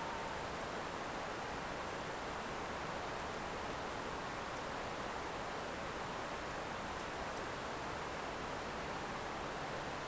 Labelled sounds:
Tawny Owl (Strix aluco)
- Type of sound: song